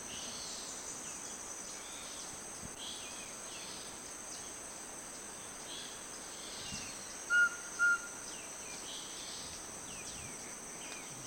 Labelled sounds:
Central American Pygmy Owl (Glaucidium griseiceps)
- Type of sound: song